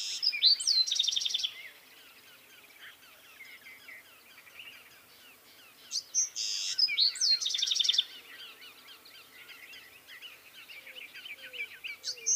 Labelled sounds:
Bewick's Wren (Thryomanes bewickii)
- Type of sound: song